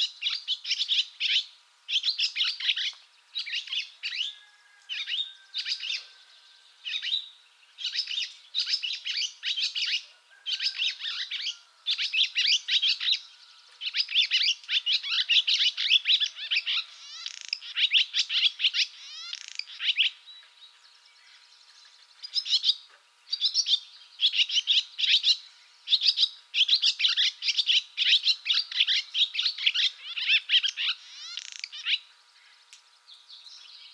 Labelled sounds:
Barn Swallow (Hirundo rustica)
- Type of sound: song